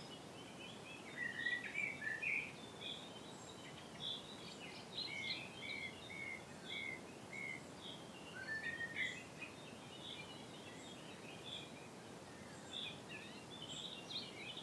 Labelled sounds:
Common Chaffinch (Fringilla coelebs)
- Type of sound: call